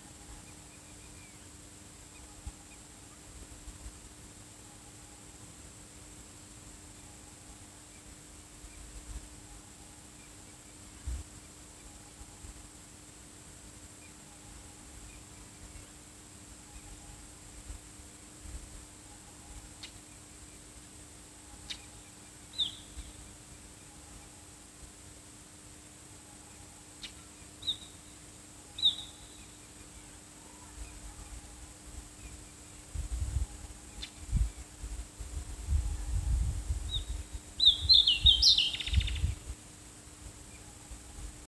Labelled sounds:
Pied Bush Chat (Saxicola caprata)